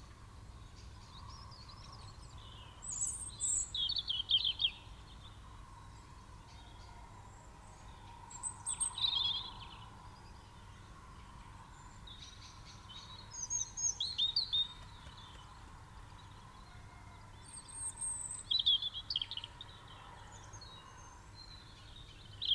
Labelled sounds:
European Robin (Erithacus rubecula)